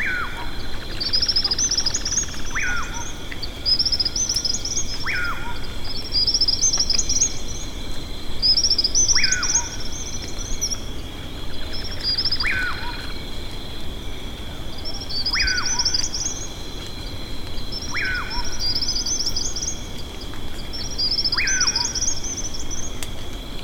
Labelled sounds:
Tropical Kingbird (Tyrannus melancholicus)
- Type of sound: dawn song